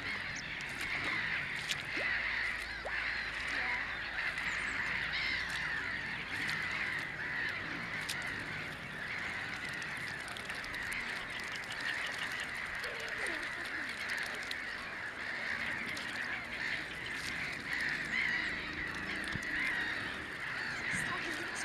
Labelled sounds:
Black-headed Gull (Chroicocephalus ridibundus)
- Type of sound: call